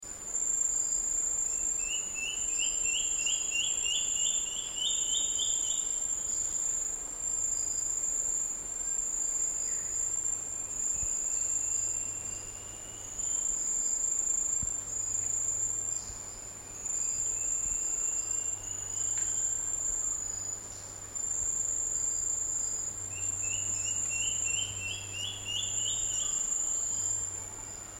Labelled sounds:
Wing-banded Antbird (Myrmornis torquata)
- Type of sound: song
- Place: Cerro Pirre, north slope, Panama
- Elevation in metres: 550
- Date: 2010-07-08 9:00
- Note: From the north slope of Pirre, where this species appears at lower elevations than on the south side